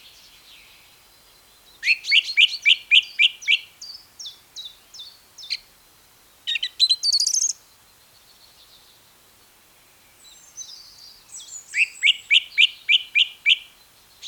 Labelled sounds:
Song Thrush (Turdus philomelos)
- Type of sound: song